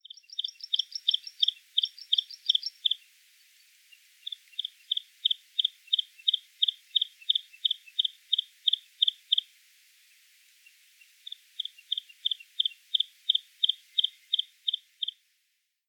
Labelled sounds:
Neddicky (Cisticola fulvicapilla)
- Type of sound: call
- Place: JB Marks Local Municipality, Southern DC, North West, South Africa
- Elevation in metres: 1400
- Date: 2019-12-31 15:30
- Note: Calling from low bush